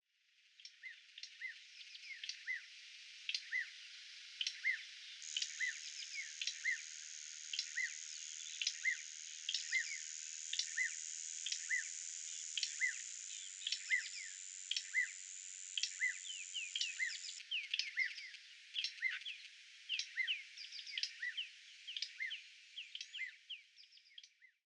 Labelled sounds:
Black-backed Puffback (Dryoscopus cubla)
- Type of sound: song
- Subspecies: hamatus
- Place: Kruger Park, Ehlanzeni District Municipality, Mpumalanga, South Africa
- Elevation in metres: 360
- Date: 2022-12-17 13:03